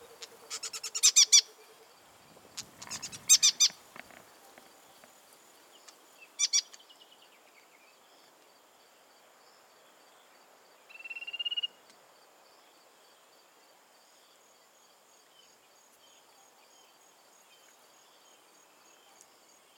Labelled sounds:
Trilling Cisticola (Cisticola woosnami)
- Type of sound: song